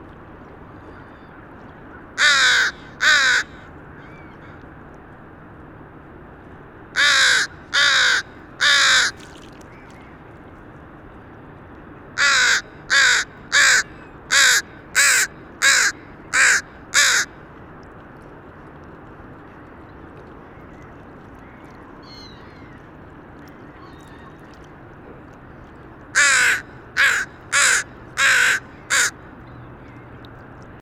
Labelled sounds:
American Crow (Corvus brachyrhynchos)
- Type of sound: call